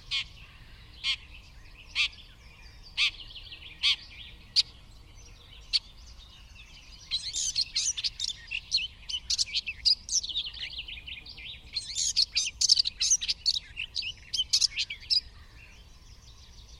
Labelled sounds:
Red-backed Shrike (Lanius collurio)